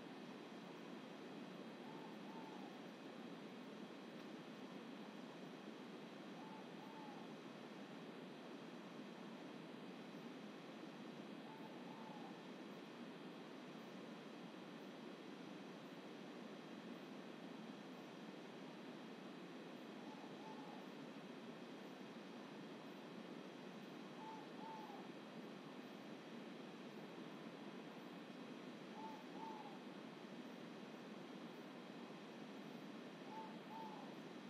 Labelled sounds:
Ivory-breasted Pitta (Pitta maxima)
- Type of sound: song